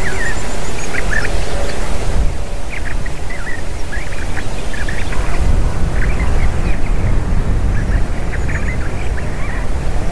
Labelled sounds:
Fieldfare (Turdus pilaris)
- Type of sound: song